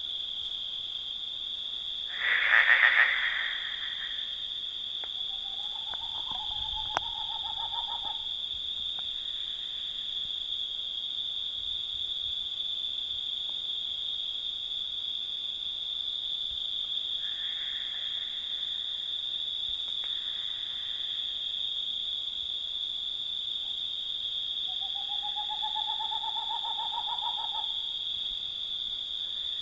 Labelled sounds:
'Santa Marta' Screech-Owl (Megascops sp)
- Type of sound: calls or song of pair